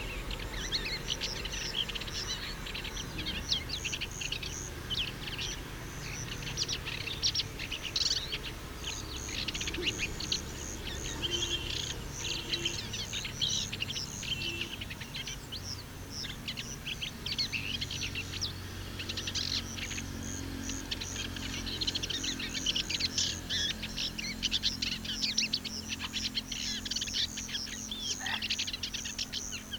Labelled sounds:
Booted Warbler (Iduna caligata)
- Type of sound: song